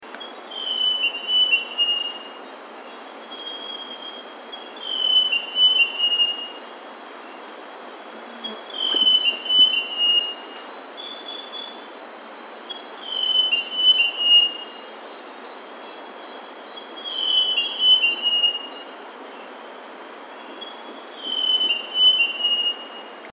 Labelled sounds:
Bicolored Scrubwren (Aethomyias nigrorufus)
- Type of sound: song
- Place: Arfak Mountains, near Mokwan Village, West Papua, Indonesia
- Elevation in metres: 1250
- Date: 2013-08-03 08:13